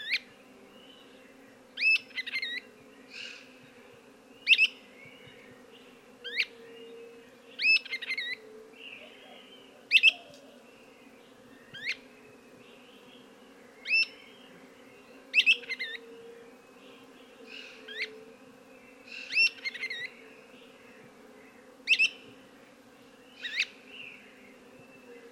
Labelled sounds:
Nutting's Flycatcher (Myiarchus nuttingi)
- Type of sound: dawn song